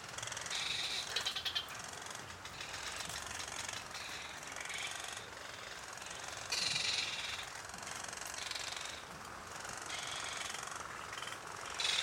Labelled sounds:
Black Noddy (Anous minutus)
- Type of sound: call